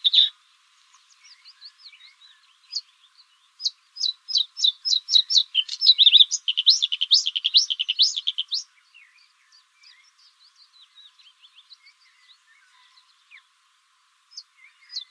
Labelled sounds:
Bluethroat (Luscinia svecica)
- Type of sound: song